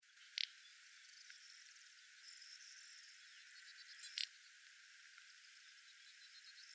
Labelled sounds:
Little Bustard (Tetrax tetrax)
- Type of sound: song
- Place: La Serena, Spain
- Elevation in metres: 450
- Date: 2012-04-26 10:00